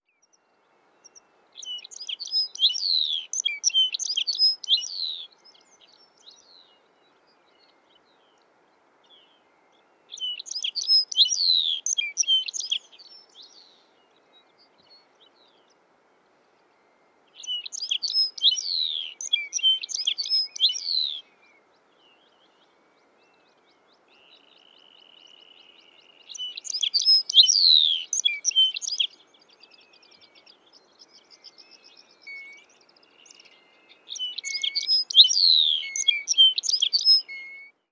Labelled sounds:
Lapland Longspur (Calcarius lapponicus)
- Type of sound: song
- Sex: male
- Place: Stekenjokk, Lappland, Sweden
- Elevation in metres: 800
- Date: 2020-06-11 04:00